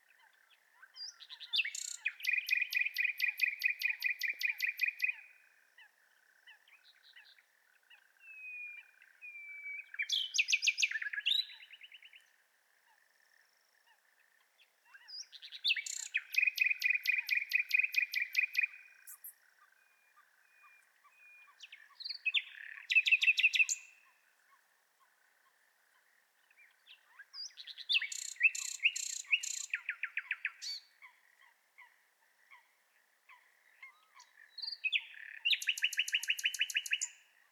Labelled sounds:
Common Nightingale (Luscinia megarhynchos)
- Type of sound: song